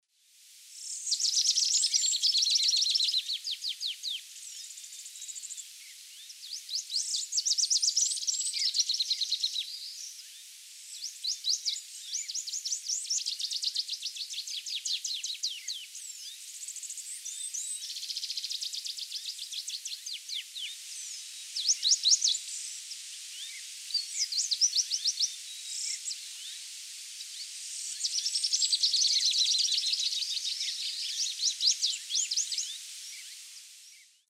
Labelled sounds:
Yellow-headed Brushfinch (Atlapetes flaviceps)
- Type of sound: song
- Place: Finca Yerbabuenal (sobre Toche), canon del rio Toche, Tolima, Colombia
- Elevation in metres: 2500
- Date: 1998-06-24
- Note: Response to playback. Coordinates: 4º31’N 75º24’W